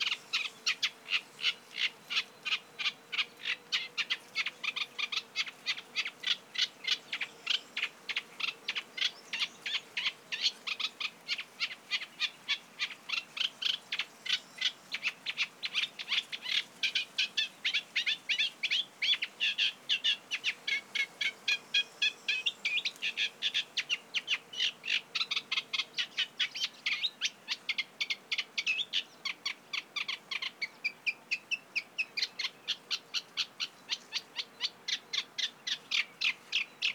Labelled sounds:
Eurasian Reed Warbler (Acrocephalus scirpaceus)
- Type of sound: song